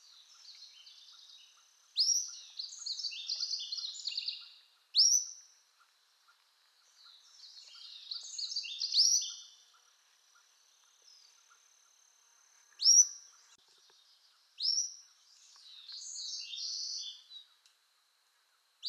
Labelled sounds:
Cordilleran Flycatcher (Empidonax occidentalis)
- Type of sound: call